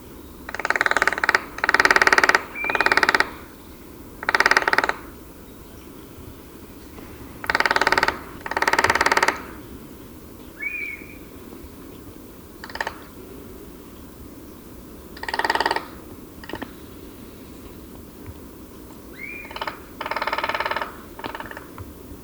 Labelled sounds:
Lesser Spotted Woodpecker (Dryobates minor)